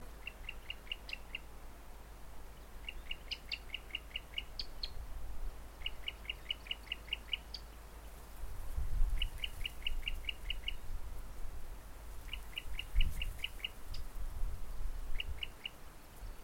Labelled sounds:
Bar-throated Apalis (Apalis thoracica)
- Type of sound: call, song
- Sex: female, male
- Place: Bontebok National Park, Western Cape, South Africa
- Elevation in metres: 110
- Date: 2014-08-13 11:00
- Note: High-pitched calls are female's, in response to the male